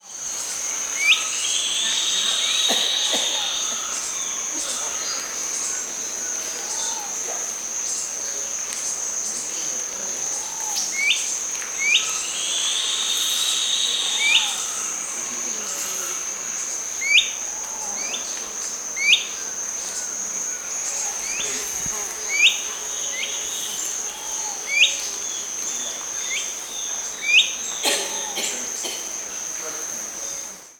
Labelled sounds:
Slender-footed Tyrannulet (Zimmerius gracilipes)
- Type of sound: call
- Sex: female, male
- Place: Inírida, Inírida, Guainía, Colombia
- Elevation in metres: 84
- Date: 2019-01-21 09:30
- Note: 2 birds calling, carrying nest material to a branch on a small tree